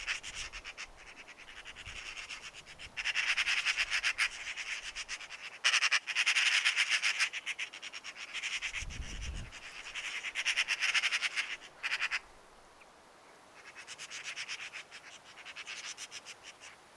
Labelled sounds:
Eurasian Magpie (Pica pica)
- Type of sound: call